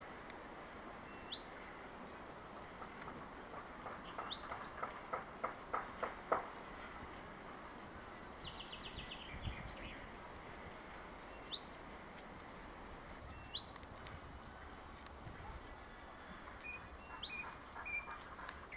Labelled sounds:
Willow Warbler (Phylloscopus trochilus)
- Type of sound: call
- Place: Cheboksary, gorod Cheboksary, Chuvashia, Russian Federation
- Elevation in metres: 110
- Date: 2013-05-03 16:30